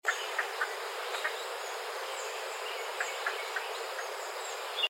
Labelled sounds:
Green Heron (Butorides virescens)
- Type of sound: call
- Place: Upper Moreland Township (near Bryn Athyn), Montgomery County, Pennsylvania, United States
- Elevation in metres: 80
- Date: 2009-07-05 08:30